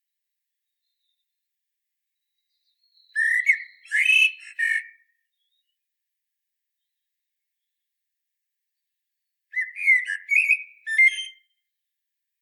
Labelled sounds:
Common Blackbird (Turdus merula)
- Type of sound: song